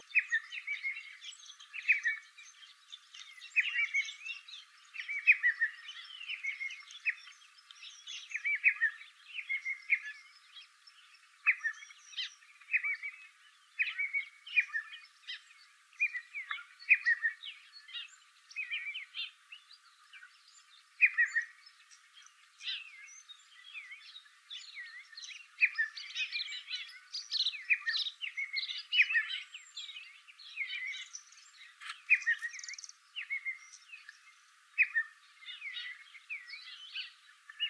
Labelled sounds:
Red-faced Mousebird (Urocolius indicus)
- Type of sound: flight call
- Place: City of Matlosana, Southern DC, North West, South Africa
- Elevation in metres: 1400
- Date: 2020-09-24 07:30